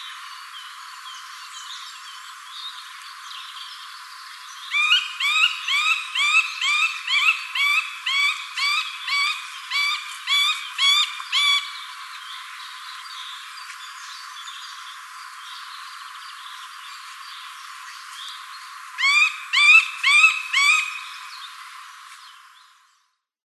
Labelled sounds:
Middle Spotted Woodpecker (Dendrocoptes medius)
- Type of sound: song